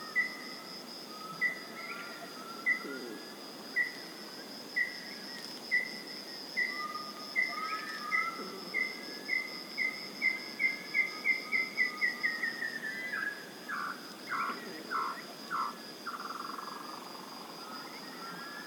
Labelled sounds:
Small-billed Tinamou (Crypturellus parvirostris)
- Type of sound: song